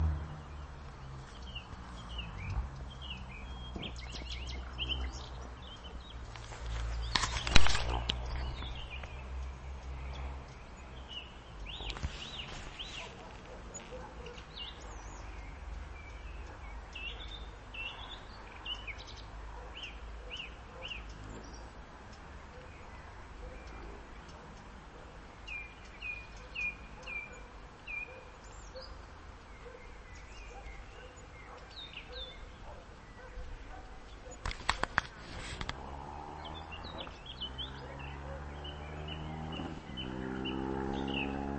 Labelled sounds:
Song Thrush (Turdus philomelos)
- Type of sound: song
- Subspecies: philomelos
- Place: Gmina Kęty (near Kobiernice), Powiat bielski, Śląskie, Poland
- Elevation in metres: 280
- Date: 2021-05-06 18:25